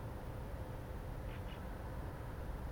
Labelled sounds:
Ring Ouzel (Turdus torquatus)
- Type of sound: nocturnal flight call
- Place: Bodegraven, Bodegraven-Reeuwijk, Zuid-Holland, Netherlands
- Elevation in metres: 0
- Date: 2020-09-15 4:50